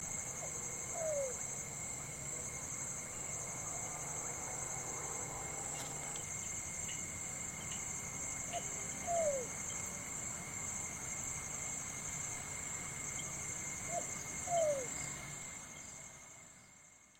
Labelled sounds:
Northern White-faced Owl (Ptilopsis leucotis)
- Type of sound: song
- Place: Sinématiali, Korhogo, Savanes District, Ivory Coast
- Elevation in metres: 320
- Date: 2017-07-06 19:30
- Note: In the vicinity of the village